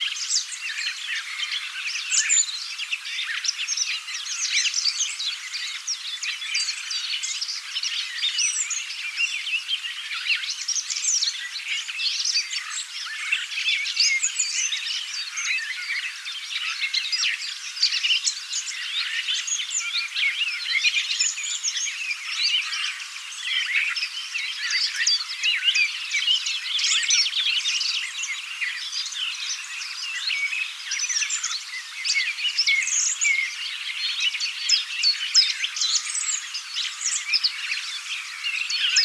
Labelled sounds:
Redwing (Turdus iliacus)
- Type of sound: song
- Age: adult
- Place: Marçay, Vienne, Nouvelle-Aquitaine, France
- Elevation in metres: 140
- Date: 2020-03-27 18:20